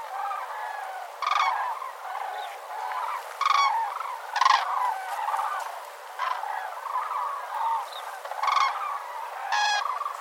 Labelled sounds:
Common Crane (Grus grus)
- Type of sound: flight call